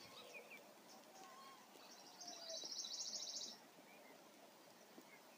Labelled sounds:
Western Bonelli's Warbler (Phylloscopus bonelli)
- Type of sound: song
- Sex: male
- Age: adult
- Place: Municipality of Ub (near Paljuvi), Kolubara District, Serbia
- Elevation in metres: 100
- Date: 2022-04-28 09:30
- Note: No modification. Patch of scrub, (wild plum, buckthorn) with small trees including oak, lime and Black locust. Bird was sheltering approx. 2-3m above the ground at 20m distance in small tree canopy. Overcast, mostly dull with cold westerly breeze, light to moderate. Bird Sang intermittently perhaps every few minutes